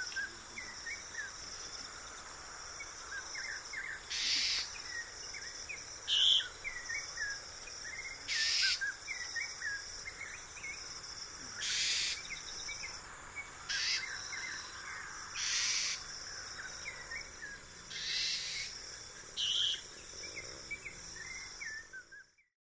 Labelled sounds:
Glossy-backed Drongo (Dicrurus divaricatus)
- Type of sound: song